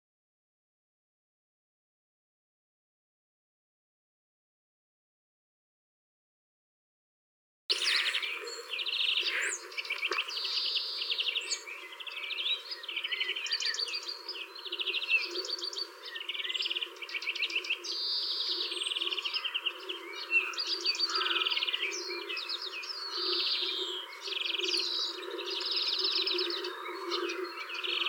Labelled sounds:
European Greenfinch (Chloris chloris)